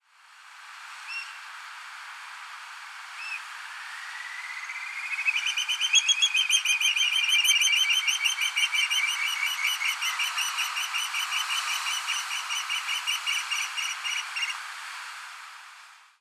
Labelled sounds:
Blackish Oystercatcher (Haematopus ater)
- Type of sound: begging call, call, duet, song
- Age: adult
- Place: Isla Chungungo, Chile
- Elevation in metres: 30
- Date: 2020-01-05 20:30
- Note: ID recognition through field experience